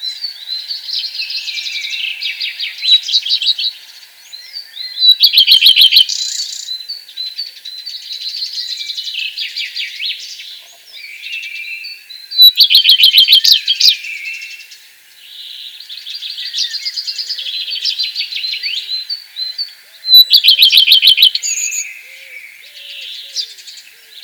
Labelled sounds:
Common Redstart (Phoenicurus phoenicurus)
- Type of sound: song